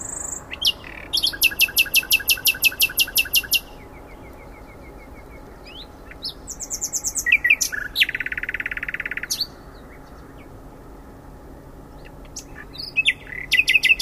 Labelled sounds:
Common Nightingale (Luscinia megarhynchos)
- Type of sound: song